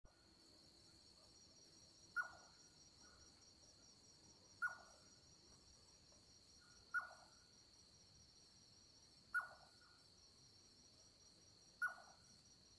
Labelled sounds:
Jerdon's Nightjar (Caprimulgus atripennis)
- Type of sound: call
- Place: Bengaluru, Bangalore Urban, Karnataka, India
- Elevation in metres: 800
- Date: 2019-02-20 06:10
- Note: Was heard just before dawn. It kept calling for about 5 mins and went quite just before sunrise